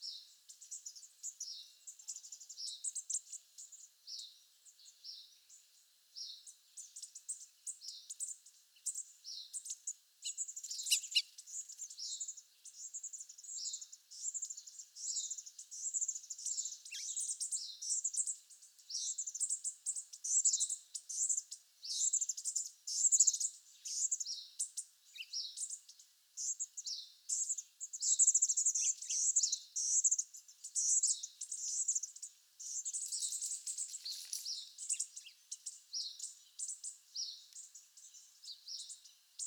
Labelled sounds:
American Bushtit (Psaltriparus minimus)
- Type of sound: call